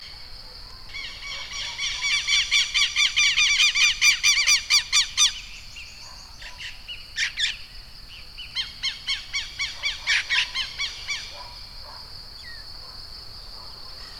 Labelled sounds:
Southern Lapwing (Vanellus chilensis)
- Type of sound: call
- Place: Ubatuba - Fazenda Capricornio, Sao Paulo, Brazil
- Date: 2004-07-23 16:15
- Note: ID certainty 100%. (Archiv. tape 323 side B track 16 seq. A)